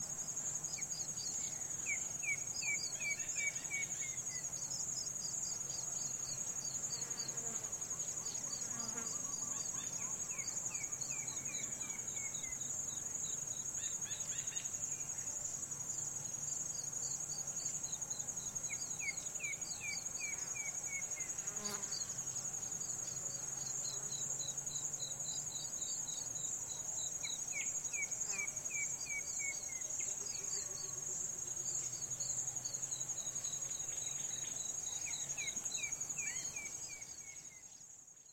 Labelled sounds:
Blue-breasted Kingfisher (Halcyon malimbica)
- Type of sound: song
- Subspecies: forbesi
- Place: Sinématiali, Korhogo, Savanes District, Ivory Coast
- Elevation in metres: 320
- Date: 2017-07-06 07:00
- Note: Lasting for several minutes. Possibly two birds duetting